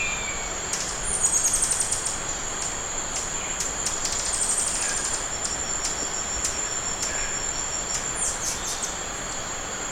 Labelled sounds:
Crimson Topaz (Topaza pella)
- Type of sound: call, song
- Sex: male
- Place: Presidente Figueiredo, Presidente Figueiredo, Amazonas, Brazil
- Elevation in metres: 110
- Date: 2017-11-06 16:30